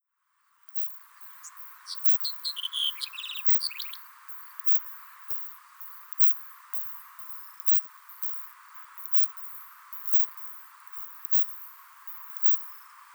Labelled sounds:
Black-headed Bunting (Emberiza melanocephala)
- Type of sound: call, song
- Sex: male
- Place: Yapracık, Ankara, Turkey
- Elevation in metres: 1100
- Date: 2023-06-17 20:00